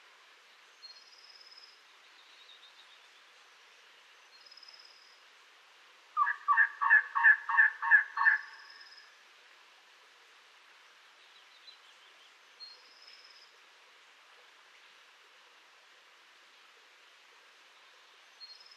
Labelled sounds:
Elegant Trogon (Trogon elegans)